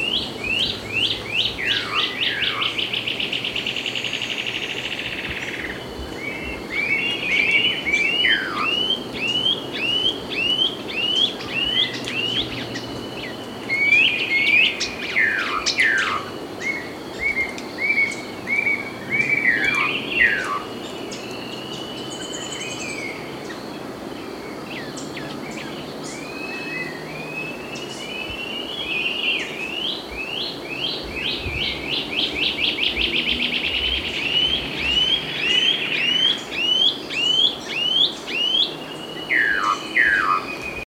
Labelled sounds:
Grey Antwren (Myrmotherula menetriesii)
- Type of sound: song